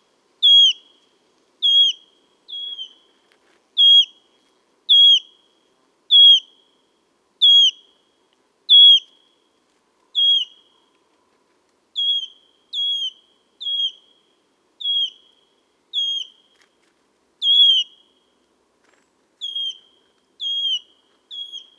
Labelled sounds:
Wood Warbler (Phylloscopus sibilatrix)
- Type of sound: alarm call